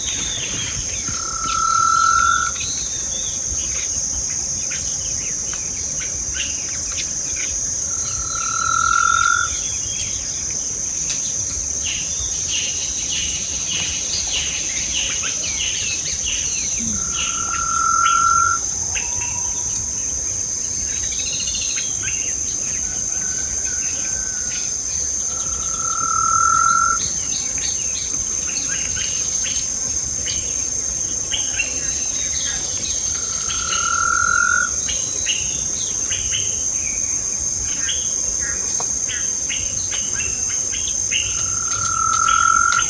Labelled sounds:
Grauer's Warbler (Graueria vittata)
- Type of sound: call
- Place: Rubanda (near Luhizha), Wilaya ya Kabale, Mkoa wa Magharibi, Uganda
- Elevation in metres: 2200
- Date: 2022-07-17 16:20